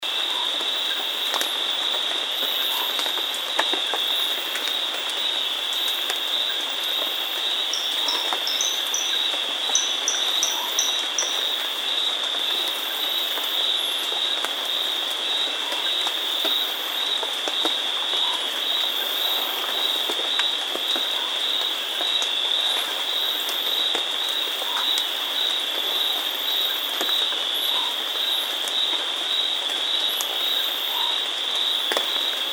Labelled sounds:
Long-whiskered Owlet (Xenoglaux loweryi)
- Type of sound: song
- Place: Fundo Alto Nieva, San Martin dept, Peru
- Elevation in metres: 1900
- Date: 2014-10-12 07:00
- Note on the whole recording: Song in response to playback from an unseen bird (of the same pair as in XC308688) in dripping low-stature cloudforest (canopy 7-10m)